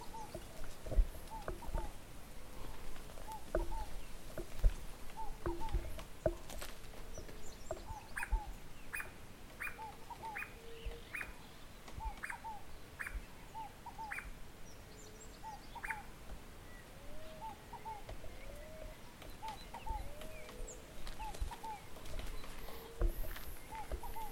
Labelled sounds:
Bicolored Wren (Campylorhynchus griseus)
- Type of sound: call
- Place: Distracción, La Guajira, Colombia
- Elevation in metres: 550
- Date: 2016-06-30 08:30
- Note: One individual was heard hidden into arid scrub between Chorreras and Dos caminos. Recording distance was aprox 8 meters